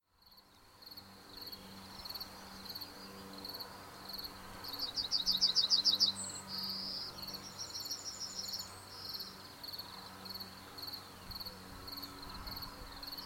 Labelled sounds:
Yellowhammer (Emberiza citrinella)
- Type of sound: song
- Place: Naturpark Stromberg-Heuchelberg, Baden-Württemberg, Germany
- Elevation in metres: 240
- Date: 2016-05-25